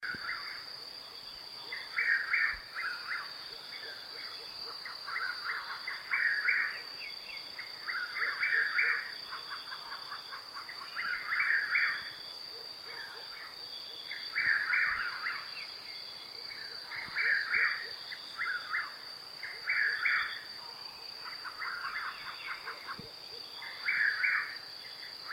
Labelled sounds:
Chuck-will's-widow (Antrostomus carolinensis)
- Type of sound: song
- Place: Panacam Lodge, Parque Nacional Cerro Azul Meambar, Cortés, Honduras
- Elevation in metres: 750
- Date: 2014-04-02 05:30